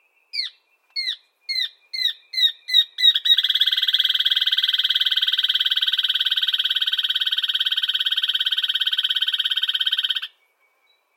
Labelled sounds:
Brown-rumped Tapaculo (Scytalopus latebricola)
- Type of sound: song
- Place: Ciénaga, Magdalena, Colombia
- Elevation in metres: 2600
- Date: 2016-12-17 07:00